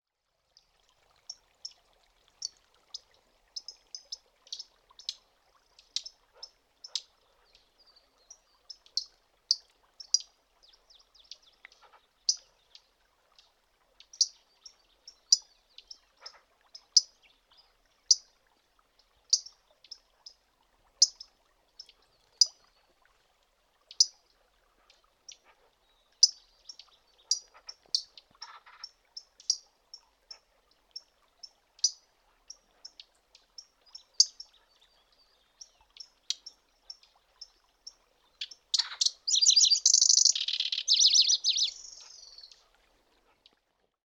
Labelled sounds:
Pallas's Grasshopper Warbler (Helopsaltes certhiola)
- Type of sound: call
- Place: Khurkh Bird Ringing Station, Binder, Khentii, Mongolia
- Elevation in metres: 1100
- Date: 2022-08-24 07:30